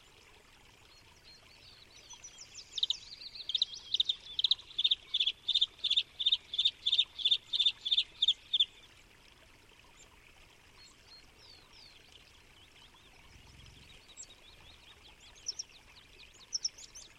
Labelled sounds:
Bluethroat (Luscinia svecica)
- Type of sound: song